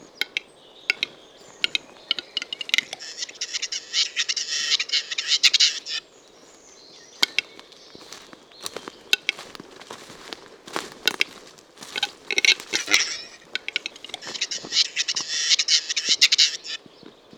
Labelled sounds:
Western Capercaillie (Tetrao urogallus)
- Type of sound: song
- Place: Bellefontaine, Jura, Bourgogne-Franche-Comté, France
- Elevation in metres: 1100
- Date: 2021-04-23 07:00